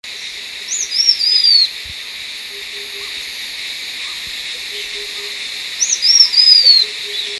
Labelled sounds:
Blue-winged Minla (Actinodura cyanouroptera)
- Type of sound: song
- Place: Lava, Darjeeling, West Bengal, India
- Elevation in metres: 2100
- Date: 2009-04-29